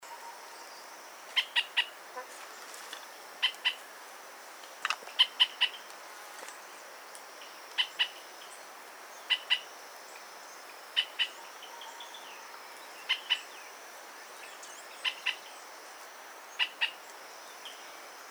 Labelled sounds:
Cabanis's Spinetail (Synallaxis cabanisi)
- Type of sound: song
- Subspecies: fulviventris
- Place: Nor Yungas, Departamento Autónomo de La Paz, Bolivia
- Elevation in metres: 1500
- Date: 2014-09-19 11:00
- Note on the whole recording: Natural song from an unseen bird buried in second growth scrub along road in semi-humid edge habitat with human clearings